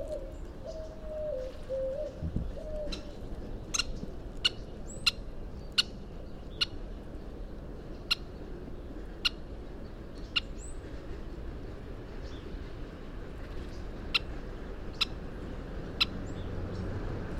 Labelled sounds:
Western Kingbird (Tyrannus verticalis)
- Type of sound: call